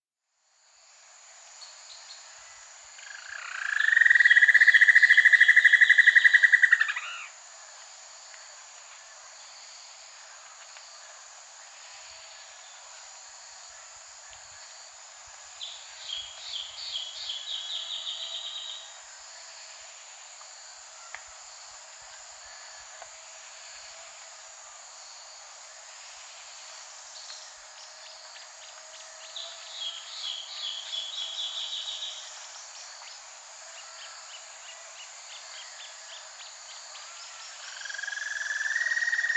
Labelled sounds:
Cinnamon-throated Woodcreeper (Dendrexetastes rufigula)
- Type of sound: song
- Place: Amazon Manu Lodge, Madre de Dios, Peru
- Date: 2009-07-23 08:00
- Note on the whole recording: ID certainty 100%. (Archiv. tape 543 side A track 119 seq. A)